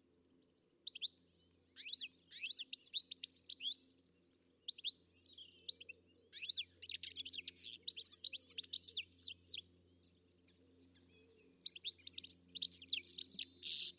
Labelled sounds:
European Goldfinch (Carduelis carduelis)
- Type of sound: song